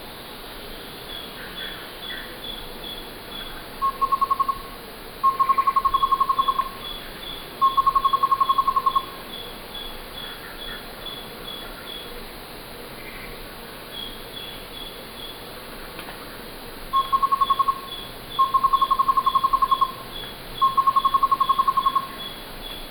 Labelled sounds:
Yellow-rumped Tinkerbird (Pogoniulus bilineatus)
- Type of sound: song